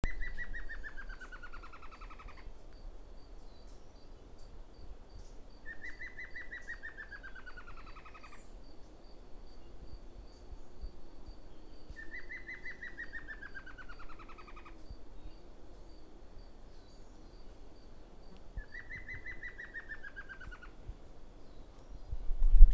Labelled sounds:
Plain Antvireo (Dysithamnus mentalis)
- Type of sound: song
- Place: Otun Quimbaya, Colombia
- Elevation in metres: 2000
- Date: 2019-02-27 13:00
- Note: About 3m off the ground, there were 2 around, only 1 singing